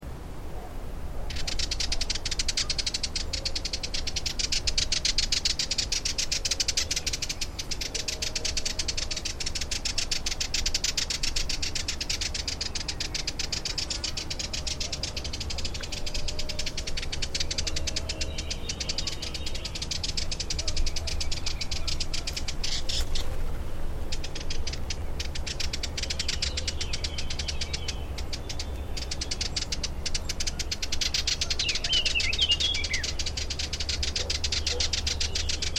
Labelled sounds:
Sardinian Warbler (Curruca melanocephala)
- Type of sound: alarm call
- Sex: male
- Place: Enseada de Espiñeiro, Arousa, Pontevedra, Galicia, Spain
- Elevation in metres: 0
- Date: 2021-07-10 09:30
- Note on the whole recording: A male alarmed by my presence